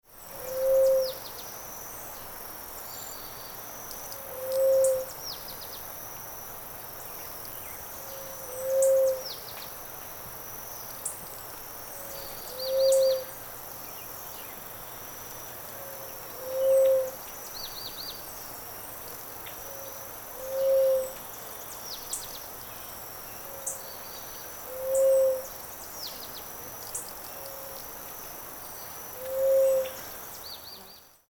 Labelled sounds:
Grey-fronted Dove (Leptotila rufaxilla)
- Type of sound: song
- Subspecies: pallidipectus
- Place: Roura, Cacao, bourg, French Guiana
- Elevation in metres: 50
- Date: 2010-07-08